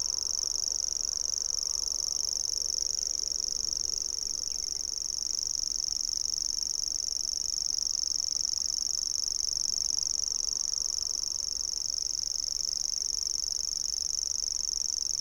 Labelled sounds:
Common Grasshopper Warbler (Locustella naevia)
- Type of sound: song